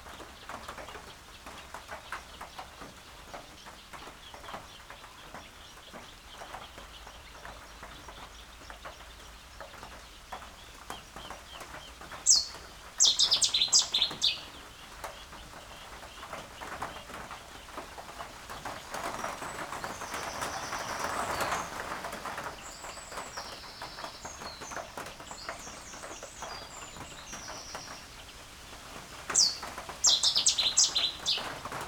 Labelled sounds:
Cetti's Warbler (Cettia cetti)
- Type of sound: song